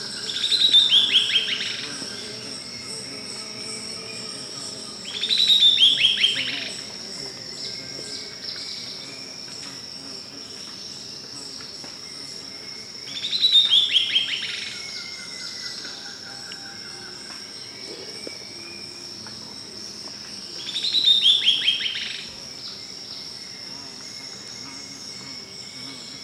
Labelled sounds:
Black-tailed Leaftosser (Sclerurus caudacutus)